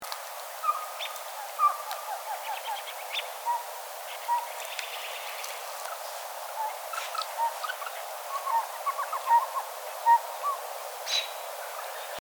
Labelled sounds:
Northern Pygmy Owl (Glaucidium californicum)
- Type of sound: call, song
- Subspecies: pinicola
- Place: Estes Park, Larimer Co., Colorado, United States
- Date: 2008-04-05 19:00
- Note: vocalizations from both the male and female of a pair in this cut; birds were quite close but calls were very quiet